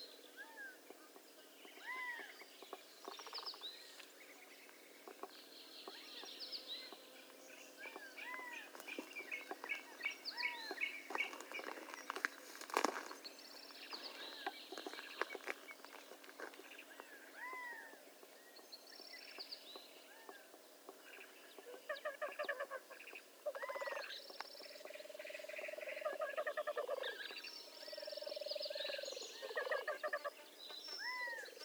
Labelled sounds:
Lesser Nighthawk (Chordeiles acutipennis)